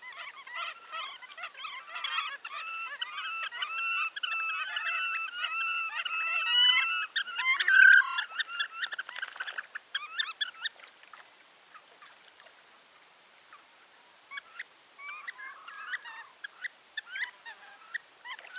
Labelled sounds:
Hooded Grebe (Podiceps gallardoi)